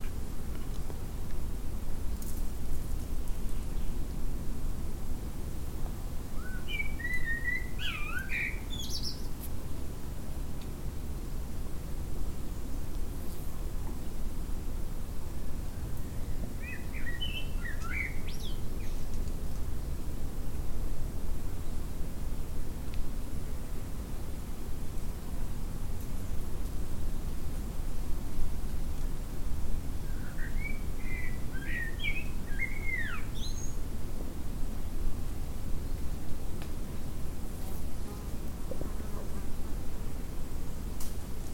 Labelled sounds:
Common Blackbird (Turdus merula)
- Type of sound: song
- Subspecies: cabrerae
- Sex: male
- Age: adult
- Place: Monte de Las Vueltas (Anaga), Tenerife, Canary Islands, Spain
- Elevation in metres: 750
- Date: 2023-03-29 13:00
- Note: A male singing inside the laurel forest, with almost no background sounds